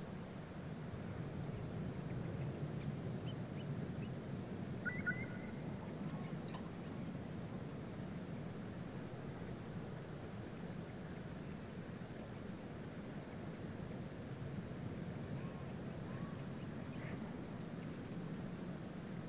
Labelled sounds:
Redwing (Turdus iliacus)
- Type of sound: nocturnal flight call